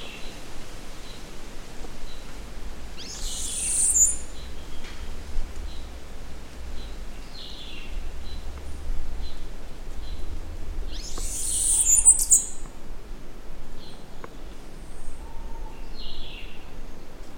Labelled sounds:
Bananaquit (Coereba flaveola)
- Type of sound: song